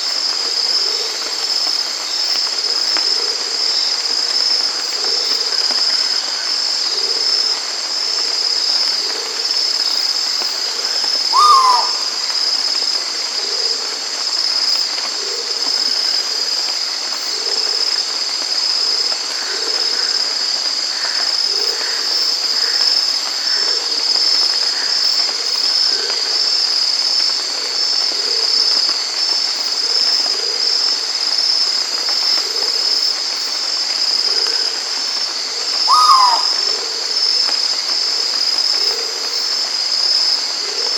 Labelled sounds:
Spectacled Owl (Pulsatrix perspicillata)
- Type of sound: begging call